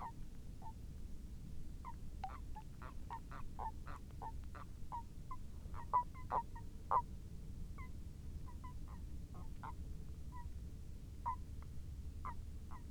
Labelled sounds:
Common Toad (Bufo bufo)
- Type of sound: advertisement call